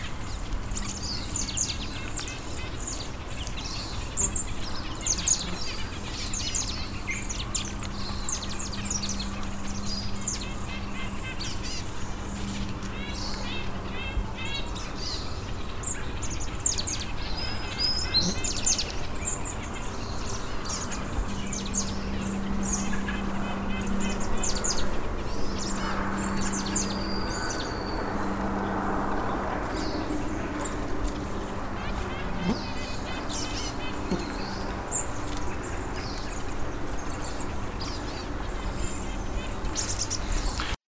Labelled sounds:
Chestnut-backed Chickadee (Poecile rufescens)
- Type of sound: call